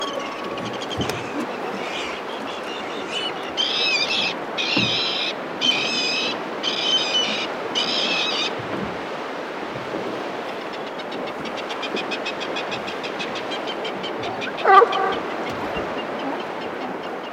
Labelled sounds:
Red-billed Tropicbird (Phaethon aethereus)
- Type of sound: call
- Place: Close to Isla San Pedro Martir, Mexico
- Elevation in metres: -180
- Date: 2014-02-04 12:00
- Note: Pairs were vocalizing in flight just off Isla San Pedro Martir